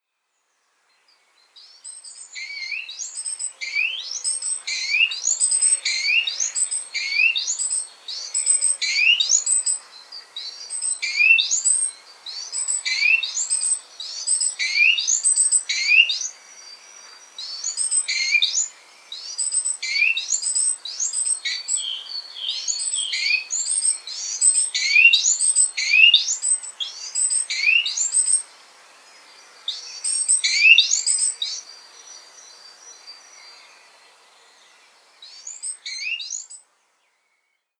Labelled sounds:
Great Tit (Parus major)
- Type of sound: aberrant, song
- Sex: male
- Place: Arnhem, Arnhem, Gelderland, Netherlands
- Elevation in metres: 10
- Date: 2019-04-22 06:31
- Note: This adult male Great Tit is singing like this most often in de morning. He can and will sing his normal repetoire too. Therefore I don't think this is plastic song